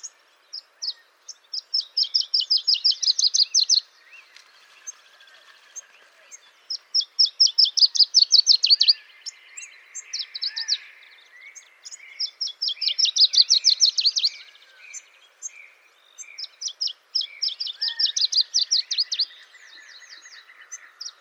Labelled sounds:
Lucy's Warbler (Leiothlypis luciae)